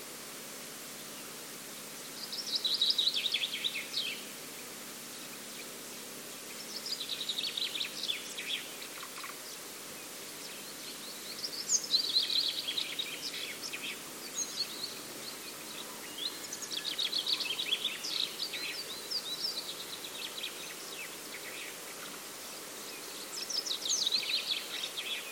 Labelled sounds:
Common Chaffinch (Fringilla coelebs)
- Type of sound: song